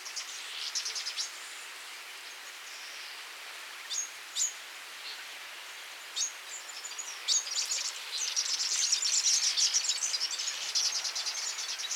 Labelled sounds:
Southern Red Bishop (Euplectes orix)
- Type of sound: song